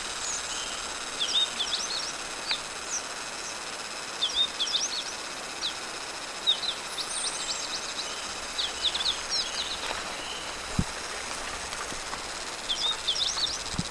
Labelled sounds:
Sulawesi Myzomela (Myzomela chloroptera)
- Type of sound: call, song
- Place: Lore Lindu National Park, Sulawesi, Indonesia
- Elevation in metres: 1900
- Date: 2013-09-29 16:00
- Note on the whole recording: Originally loaded as Mountain Serin but this is from Sulawesi Myzomela